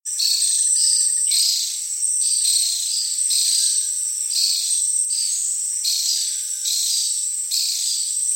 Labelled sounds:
Rufous-bellied Antwren (Isleria guttata)
- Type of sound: call
- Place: Roura, sentier du Molokoï, French Guiana
- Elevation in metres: 110
- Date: 2017-07-27 11:00